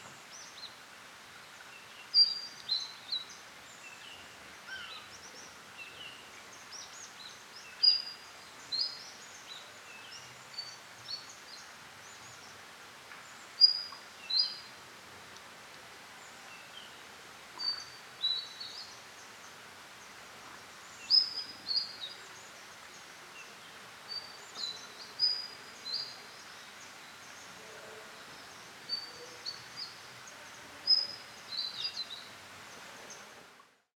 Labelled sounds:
Rufous-gorgeted Flycatcher (Ficedula strophiata)
- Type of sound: song